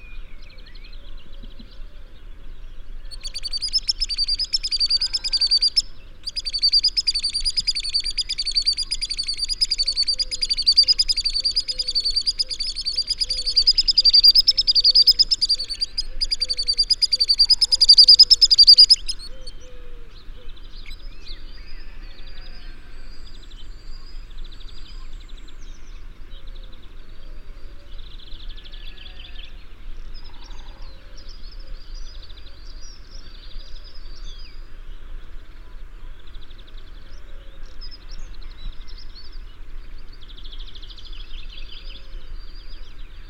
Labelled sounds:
Common Sandpiper (Actitis hypoleucos)